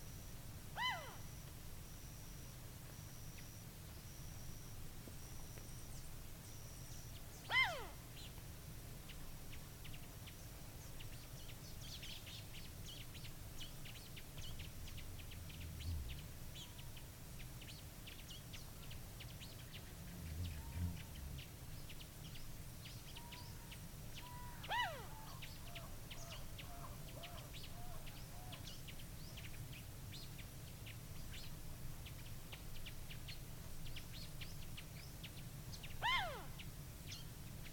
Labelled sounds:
Guianan Cock-of-the-rock (Rupicola rupicola)